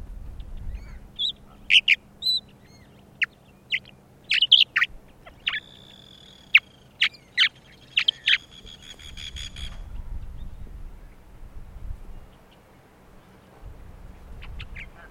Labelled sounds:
Galapagos Mockingbird (Mimus parvulus)
- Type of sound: song